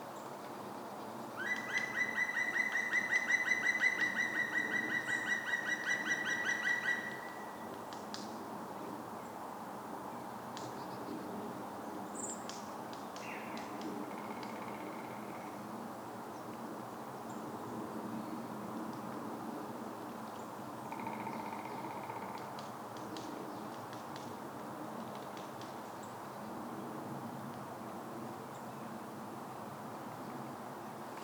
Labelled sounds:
Black Woodpecker (Dryocopus martius)